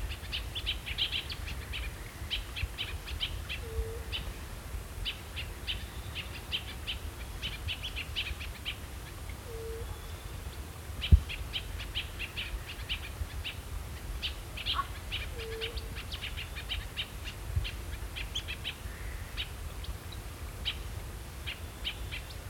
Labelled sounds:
Blue-naped Chlorophonia (Chlorophonia cyanea)